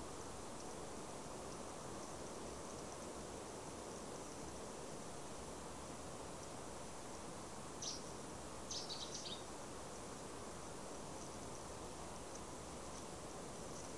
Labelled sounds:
Cetti's Warbler (Cettia cetti)
- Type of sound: song